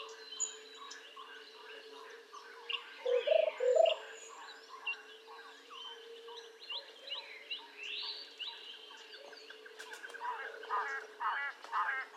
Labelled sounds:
Russet-crowned Motmot (Momotus mexicanus)
- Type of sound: call